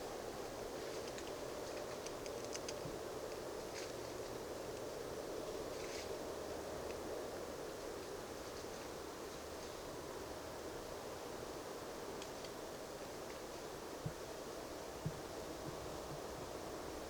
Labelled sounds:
Tawny Owl (Strix aluco)
- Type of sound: song